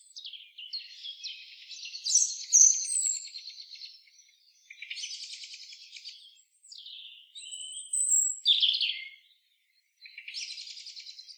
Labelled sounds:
European Robin (Erithacus rubecula)
- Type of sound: song